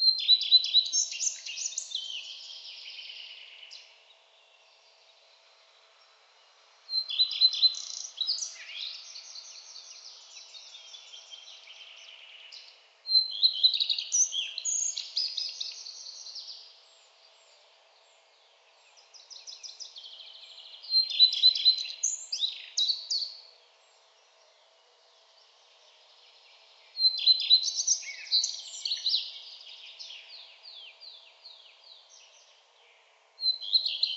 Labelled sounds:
Common Redstart (Phoenicurus phoenicurus)
- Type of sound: song